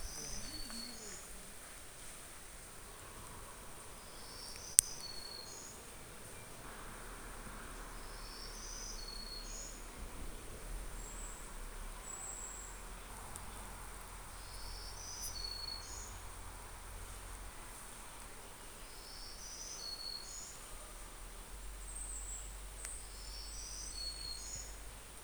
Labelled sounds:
Black-throated Green Warbler (Setophaga virens)
- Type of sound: song
- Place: Les Laurentides Regional County Municipality (near Mont-Tremblant), Laurentides, Quebec, Canada
- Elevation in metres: 650
- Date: 2023-07-15 10:00
- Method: in the hand
- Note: En français le nom est Grive à dos olive